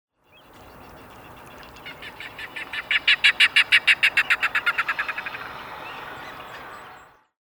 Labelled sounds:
Ridgway's Rail (Rallus obsoletus)
- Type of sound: call
- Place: Tijuana Slough NWR, trail from south end of 5th street, Imperial Beach, California, United States
- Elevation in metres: 0
- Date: 2021-03-17 07:44